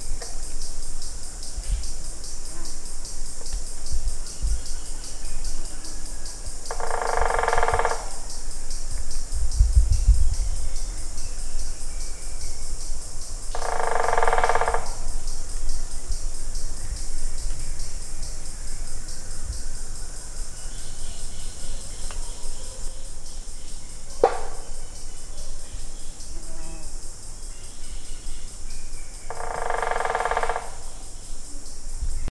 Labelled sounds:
Pale-headed Woodpecker (Gecinulus grantia)
- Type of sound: call, drumming
- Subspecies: indochinensis
- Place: Seima Biodiversity Conservation Area - trails behind HQ, Cambodia
- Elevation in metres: 140
- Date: 2012-03-16 16:20
- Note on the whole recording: Calls and drumming (on bamboo) in response to playback. In heavily degraded forest dominated by bamboo